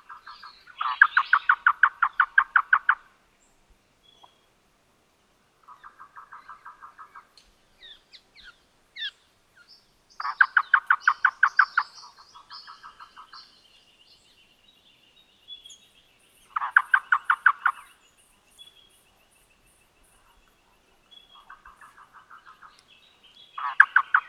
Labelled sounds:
White-eared Honeyeater (Nesoptilotis leucotis)
- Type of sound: song